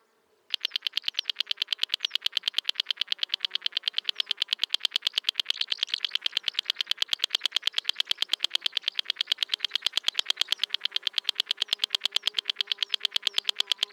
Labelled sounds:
Brown Bush Warbler (Locustella luteoventris)
- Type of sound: song
- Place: Wuyi Shan, Jiangxi, China
- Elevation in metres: 2100
- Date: 2002-06-09 09:00
- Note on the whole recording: Grassland with scattered small shrubs and rocks. 12dB HP 500Hz